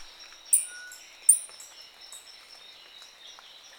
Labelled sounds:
Eastern Chat-Tanager (Calyptophilus frugivorus)
- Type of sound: call
- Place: Cachote, Barahona, Dominican Republic
- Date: 2012-03-20
- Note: Two calls given in response to playback